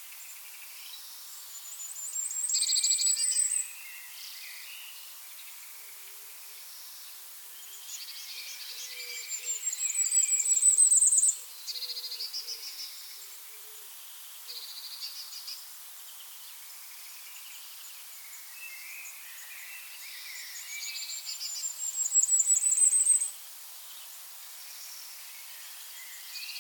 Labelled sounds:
Common Firecrest (Regulus ignicapilla)